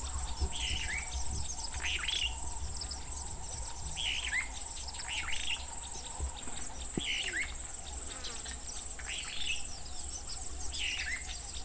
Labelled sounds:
Yellow-billed Shrike (Corvinella corvina)
- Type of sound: song